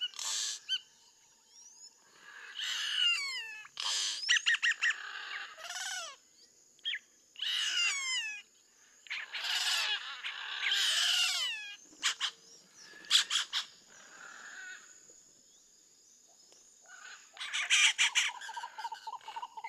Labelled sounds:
Yellow-rumped Cacique (Cacicus cela)